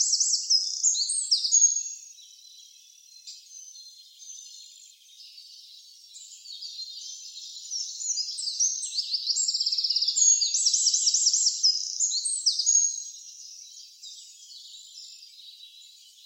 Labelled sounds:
Eurasian Wren (Troglodytes troglodytes)
- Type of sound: song